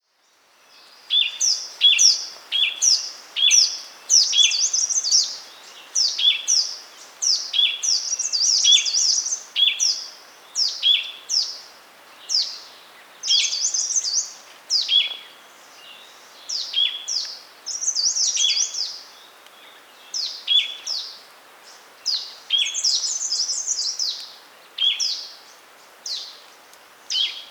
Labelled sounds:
Hill Prinia (Prinia superciliaris)
- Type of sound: call, duet, song
- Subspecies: erythropleura
- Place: Chiang Rai HRDI, Huai Chomphu, Mueang Chiang Rai District, Chiang Rai, Thailand
- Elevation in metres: 1530
- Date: 2023-12-25 09:27
- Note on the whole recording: Duet seen 3m from microphone while Davision's Leaf Warbler calls loudly; the pair shifts from song to calls at 0:29 and Hume's Leaf Warbler calls loudly